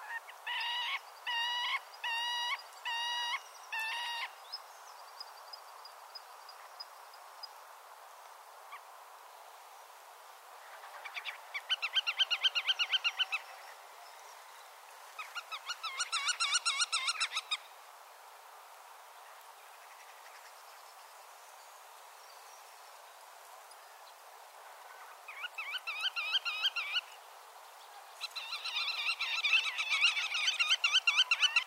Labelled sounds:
Black-tailed Godwit (Limosa limosa)